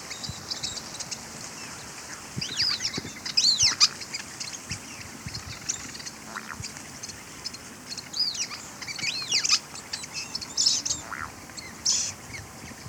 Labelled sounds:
Grey-and-white Tyrannulet (Pseudelaenia leucospodia)
- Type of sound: call